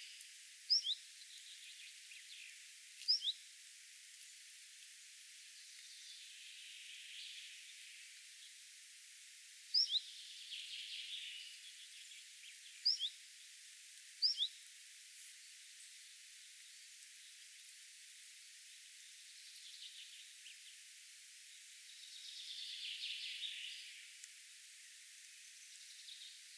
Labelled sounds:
Common Chiffchaff (Phylloscopus collybita)
- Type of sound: call